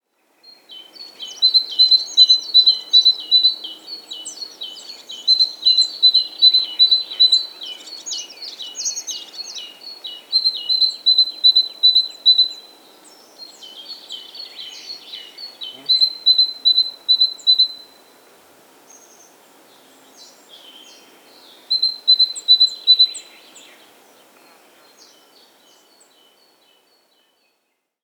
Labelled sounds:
Great Tit (Parus major)
- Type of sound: song
- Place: Sipoonkorpi, Sipoo, Uusimaa, Finland
- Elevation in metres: 40
- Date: 2021-06-14 08:10